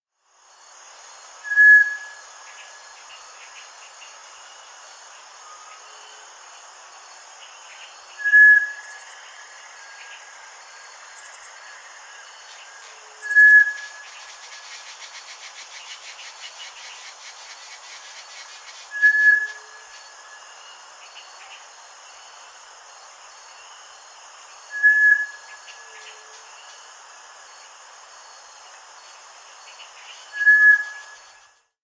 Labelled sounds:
Cinereous Tinamou (Crypturellus cinereus)
- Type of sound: song
- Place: Manu Amazonia Lodge, Cuzco, Peru
- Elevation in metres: 200
- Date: 2009-07-21 17:30
- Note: ID certainty 100%. (Archiv. tape 542 side A track 152 seq. A)